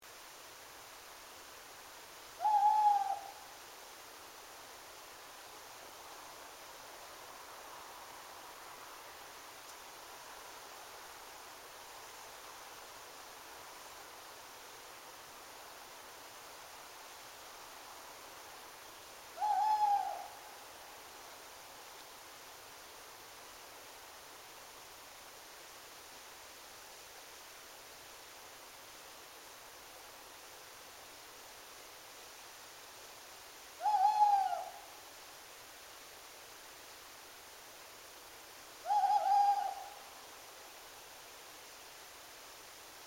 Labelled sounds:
Tawny Owl (Strix aluco)
- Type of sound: song
- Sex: male
- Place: La Teste-de-Buch, Gironde, Aquitaine, France
- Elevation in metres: 50
- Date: 2013-06-02 22:00